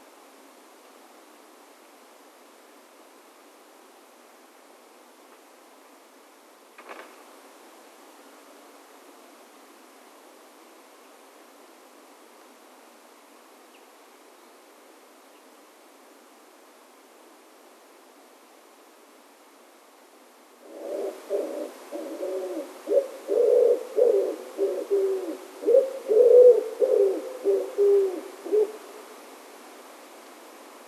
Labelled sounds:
Common Wood Pigeon (Columba palumbus)
- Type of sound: song